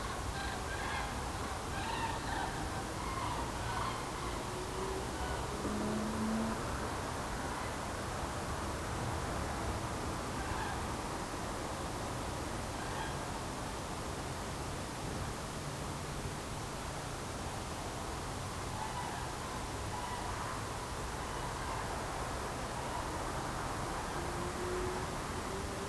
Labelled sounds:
Common Crane (Grus grus)